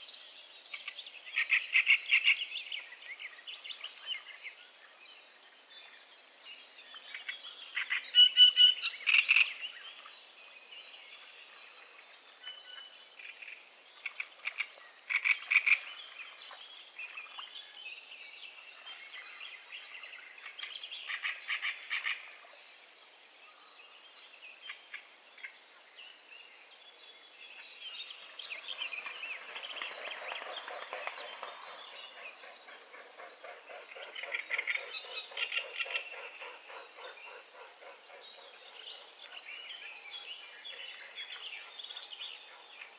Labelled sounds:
Great Reed Warbler (Acrocephalus arundinaceus)